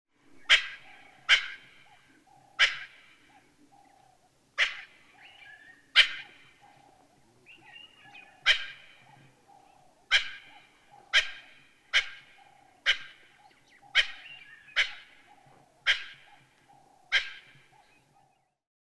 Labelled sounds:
Red-billed Spurfowl (Pternistis adspersus)
- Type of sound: call
- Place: Erongo Wilderness Lodge, Namibia
- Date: 2016-11-12 6:00